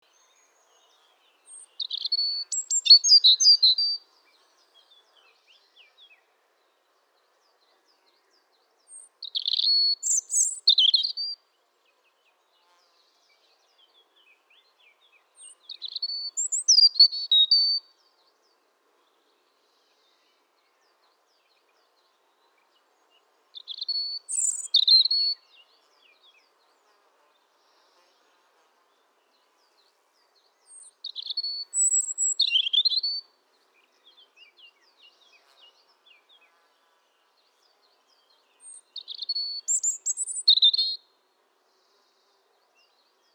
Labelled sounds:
European Robin (Erithacus rubecula)
- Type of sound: song
- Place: Val-Maravel, Drome, Rhone-Alpes, France
- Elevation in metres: 1300
- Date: 2013-06-14 08:30
- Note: 4 eme individu